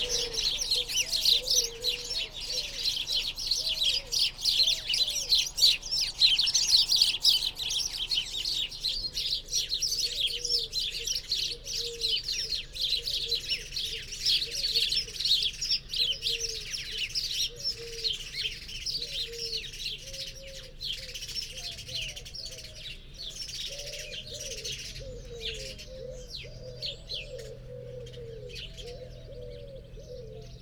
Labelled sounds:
House Sparrow (Passer domesticus)
- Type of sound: call
- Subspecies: domesticus
- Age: adult
- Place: Ryedale District (near Helperthorpe), North Yorkshire, England, United Kingdom
- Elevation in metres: 80
- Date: 2021-03-22 06:52
- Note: House sparrow call ... dpa 4060s in parabolic to MixPre3 ... not edited ... background noise